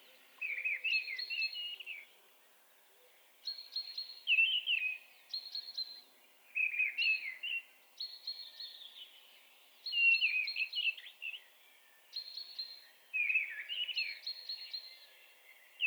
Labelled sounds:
Mistle Thrush (Turdus viscivorus)
- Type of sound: song